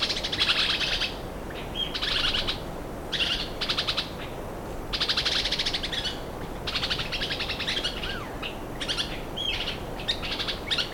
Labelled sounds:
Western Fire-eye (Pyriglena maura)